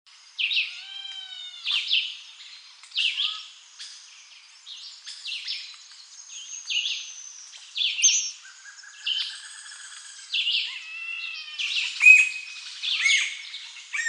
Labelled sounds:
Moustached Woodcreeper (Xiphocolaptes falcirostris)
- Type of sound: call, song
- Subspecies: franciscanus
- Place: Cavernas do Peruaçu National Park, Brazil
- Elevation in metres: 750
- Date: 1999-12-19 07:09
- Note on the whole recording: Semi-deciduous forest. Two birds. After playback